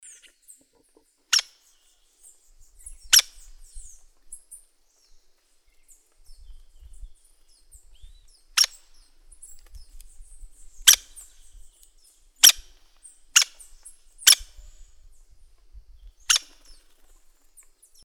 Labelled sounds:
Saffron Toucanet (Pteroglossus bailloni)
- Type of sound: call
- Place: Tapiraí, São Paulo, Brazil
- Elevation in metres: 900
- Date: 2016-05-03 11:00